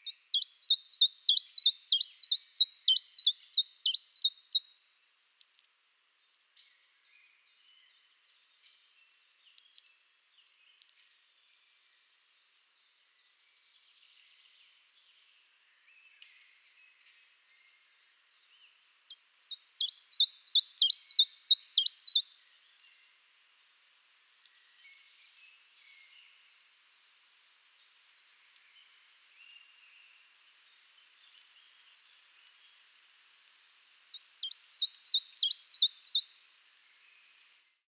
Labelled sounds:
Common Chiffchaff (Phylloscopus collybita)
- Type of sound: song